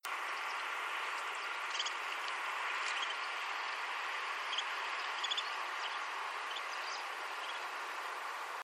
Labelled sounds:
Snow Bunting (Plectrophenax nivalis)
- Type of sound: call, flight call
- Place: Arrondissement de Saint-Brieuc (near Binic-Étables-sur-Mer), Côtes-d'Armor, Bretagne, France
- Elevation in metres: 10
- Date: 2023-01-18 09:30